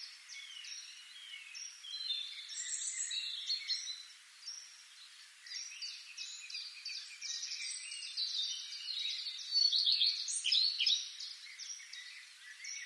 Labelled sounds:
Common Redstart (Phoenicurus phoenicurus)